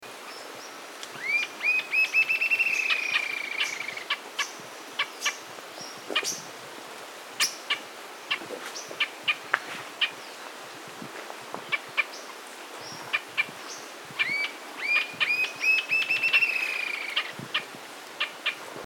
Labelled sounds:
Bluish-fronted Jacamar (Galbula cyanescens)
- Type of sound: song
- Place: Satipo, Satipo, Junín, Peru
- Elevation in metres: 1100
- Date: 2013-10-03 10:47
- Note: Highpass 250Hz, volume up